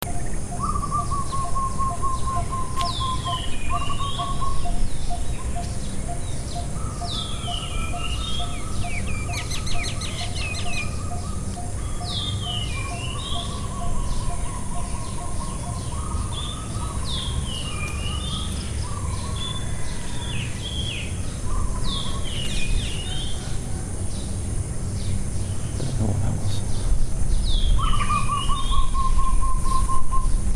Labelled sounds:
Zebra Dove (Geopelia striata)
- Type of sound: call
- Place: Nai Yang Beach National Park, Thailand
- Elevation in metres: 0
- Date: 2011-04-28